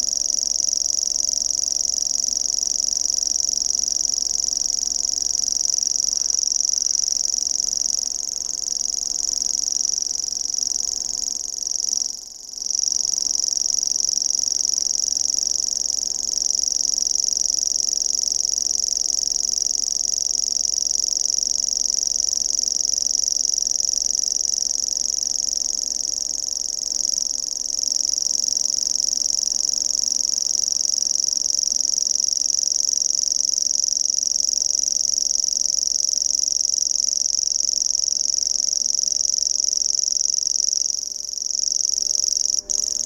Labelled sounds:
Common Grasshopper Warbler (Locustella naevia)
- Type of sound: song